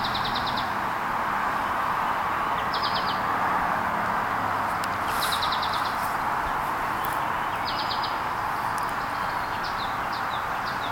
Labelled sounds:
American Goldfinch (Spinus tristis)